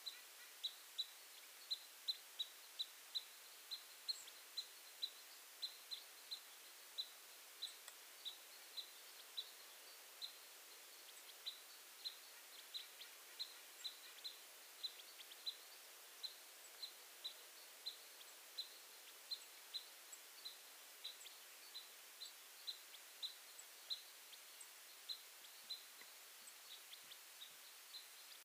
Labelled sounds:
Red Crossbill (Loxia curvirostra)